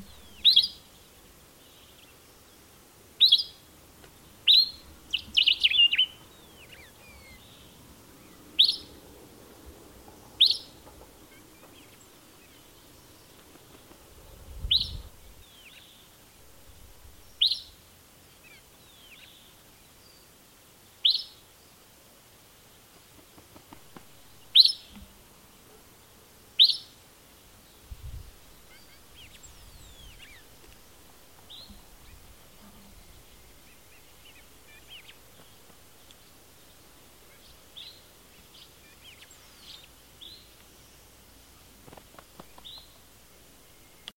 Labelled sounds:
Sombre Greenbul (Andropadus importunus)
- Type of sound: call